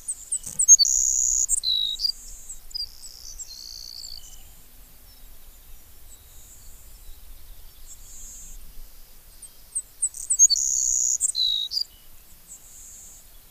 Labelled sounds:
Savannah Sparrow (Passerculus sandwichensis)
- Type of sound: song